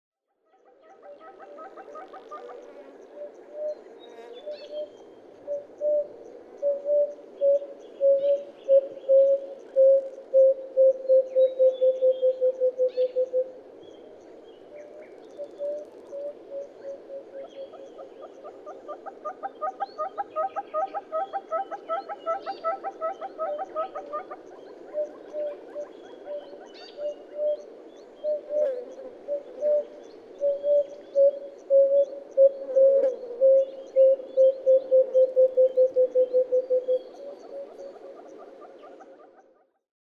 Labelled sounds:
Emerald-spotted Wood Dove (Turtur chalcospilos)